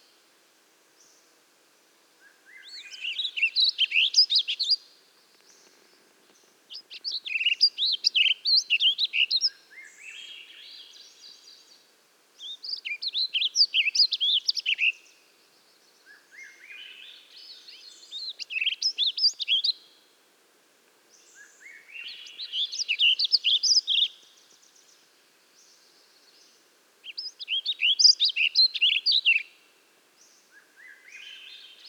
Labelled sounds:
Warbling Vireo (Vireo gilvus)
- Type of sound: song